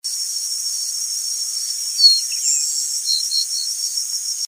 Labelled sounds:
Grassland Sparrow (Ammodramus humeralis)
- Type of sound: song
- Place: Sargento Cabral, Chaco, Argentina
- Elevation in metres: 80
- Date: 2016-11-20 16:30
- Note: Singing from a fence bordering a pasture, about 25ft away. Amplified and high pass filter with Audacity